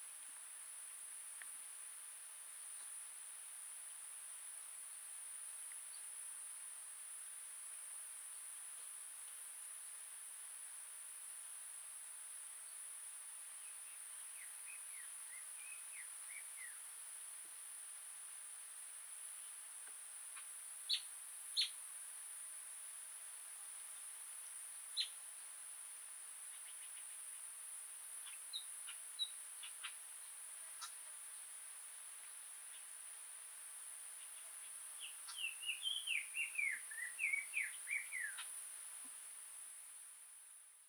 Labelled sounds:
Black-crowned Tchagra (Tchagra senegalus)
- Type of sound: song